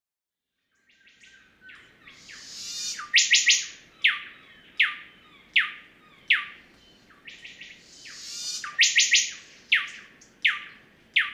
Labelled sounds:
Regent Whistler (Pachycephala schlegelii)
- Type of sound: song
- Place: Enga Province; Kumul Lodge, Papua New Guinea
- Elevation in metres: 2800
- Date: 2012-07-24 06:30